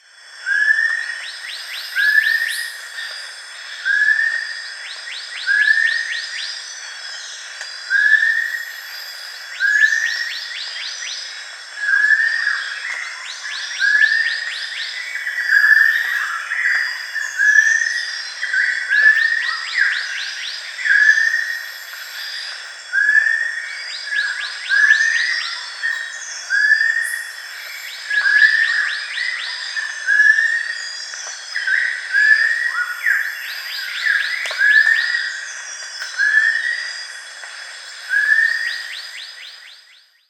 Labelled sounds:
Rufous-collared Kingfisher (Actenoides concretus)
- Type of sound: song
- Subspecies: peristephes
- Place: Trail to Krung Ching Waterfall, Khao Luang National Park, Thailand
- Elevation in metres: 300
- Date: 2016-04-20 06:00